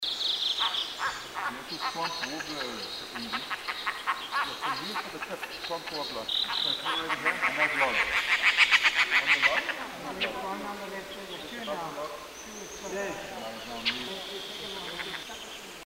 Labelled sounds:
Broad-billed Roller (Eurystomus glaucurus)
- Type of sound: call
- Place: Mantadia National Park, Moramanga, Toamasina, Madagascar
- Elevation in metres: 950
- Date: 2013-11-06 11:00